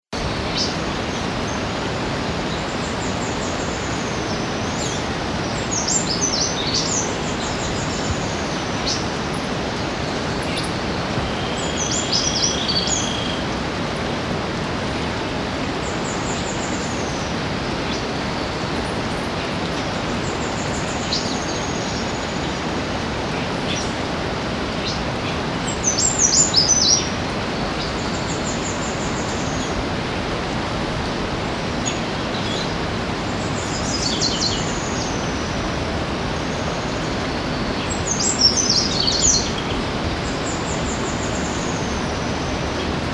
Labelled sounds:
Choco Vireo (Vireo masteri)
- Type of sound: song
- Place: Pichincha: Amagusa, Mashpi, Ecuador
- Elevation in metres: 1240
- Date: 2021-04-23 06:42